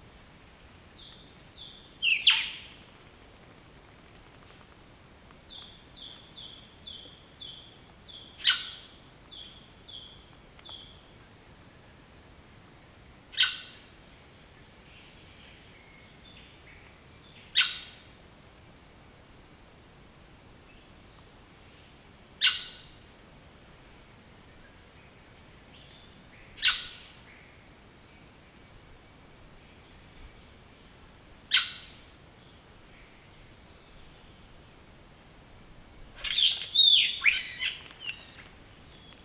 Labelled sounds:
Tooth-billed Bowerbird (Scenopoeetes dentirostris)
- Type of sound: song